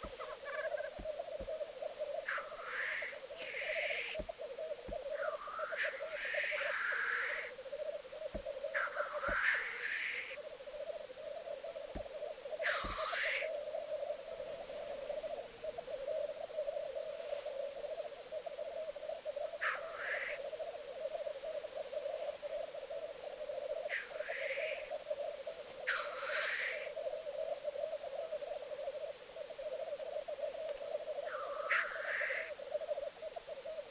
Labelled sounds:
Black Grouse (Lyrurus tetrix)
- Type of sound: lekking